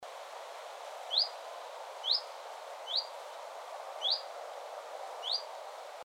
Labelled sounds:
Common Chiffchaff (Phylloscopus collybita)
- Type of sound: call
- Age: adult
- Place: Paardenwei, Groenlanden, Ooij, Ubbergen, Gelderland, Netherlands
- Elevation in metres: 20
- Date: 2020-11-16 12:00